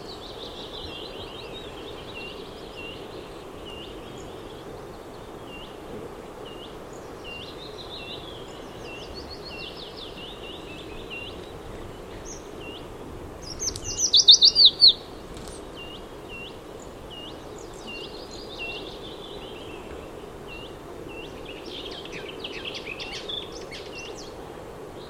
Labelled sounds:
Lesser Whitethroat (Curruca curruca)
- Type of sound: song